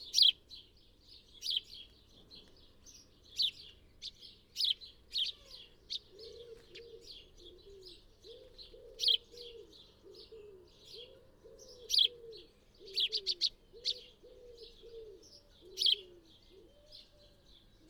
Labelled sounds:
House Sparrow (Passer domesticus)
- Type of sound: call